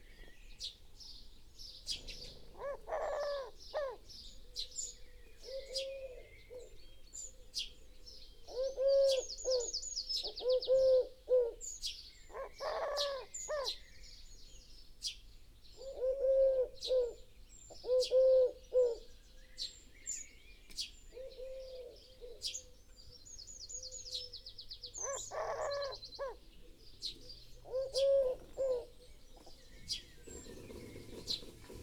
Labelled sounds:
Eurasian Collared Dove (Streptopelia decaocto)